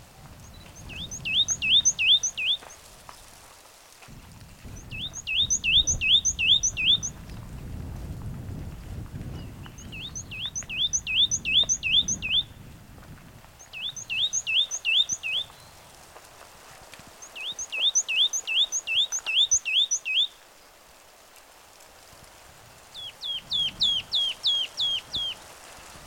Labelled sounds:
White-naped Tit (Machlolophus nuchalis)
- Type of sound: song
- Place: Balachod Nani, Kutch, Gujarat, India
- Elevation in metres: 130
- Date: 2012-02-20 17:15
- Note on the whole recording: One bird in treetops. Phot Mahadew Forest